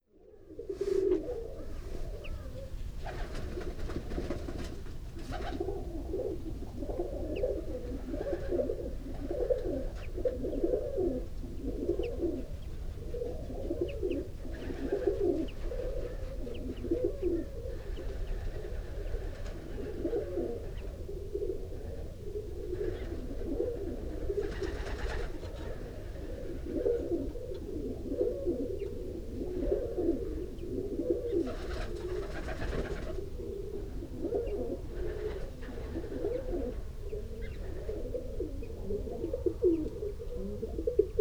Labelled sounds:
Rock Dove (Columba livia)
- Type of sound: song
- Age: adult
- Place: Tierra de Campos (near Villafáfila), Zamora, Castile and León, Spain
- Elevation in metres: 700
- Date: 2023-01-26 17:00
- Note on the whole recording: Dozens of pigeons inside the dovecote